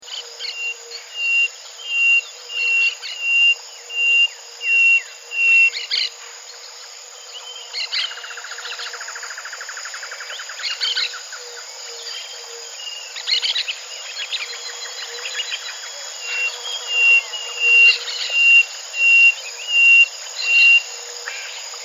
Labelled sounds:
White-bellied Seedeater (Sporophila leucoptera)
- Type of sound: song
- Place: Near Trinidad, along the road to Santa Cruz, Beni, Bolivia
- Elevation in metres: 125
- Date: 1997-02-18